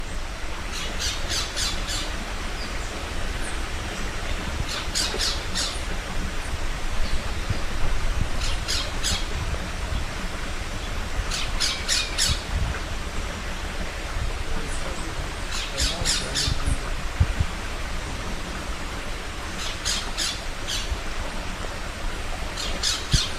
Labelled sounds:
Olive Tanager (Chlorothraupis frenata)
- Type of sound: call?
- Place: Tunnel near Tarapoto, San Martin, Peru
- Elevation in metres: 500
- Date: 2006-09-26 13:00
- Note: Great birds!